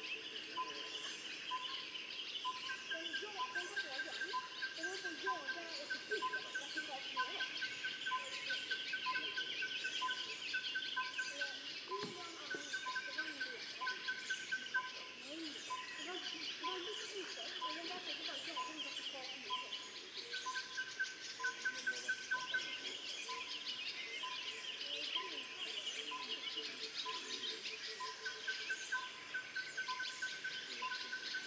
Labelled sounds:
Yellow-throated Tinkerbird (Pogoniulus subsulphureus)
- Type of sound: song